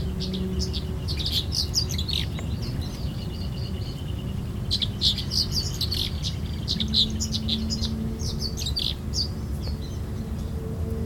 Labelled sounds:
White-rumped Swallow (Tachycineta leucorrhoa)
- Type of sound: song
- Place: Victoria, Entre Ríos, Argentina
- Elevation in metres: 10
- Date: 2019-09-29 10:30